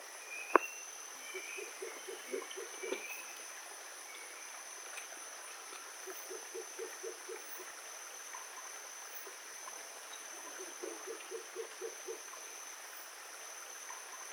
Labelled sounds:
Oberholser's Fruit Dove (Ptilinopus gularis)
- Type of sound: call
- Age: adult
- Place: Dumoga Timur, Bolaang Mongondow Regency, North Sulawesi, Indonesia
- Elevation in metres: 120
- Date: 2022-09-12 09:30
- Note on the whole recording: Natural vocalizations from single individual in forest at Tambun Maleo Sanctuary